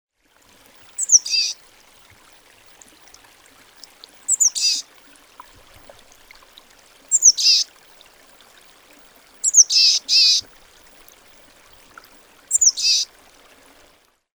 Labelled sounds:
Boreal Chickadee (Poecile hudsonicus)
- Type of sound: call
- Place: Chase Brook Bridge, North Maine Woods, Aroostook Co., Maine, United States
- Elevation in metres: 224
- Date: 2010-05-11 7:30